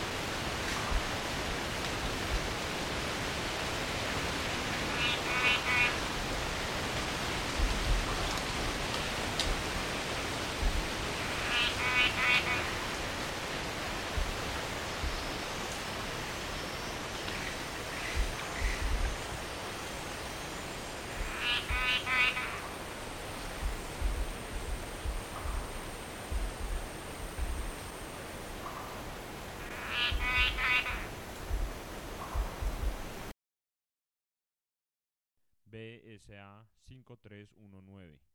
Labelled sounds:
Saffron-crested Tyrant-Manakin (Neopelma chrysocephalum)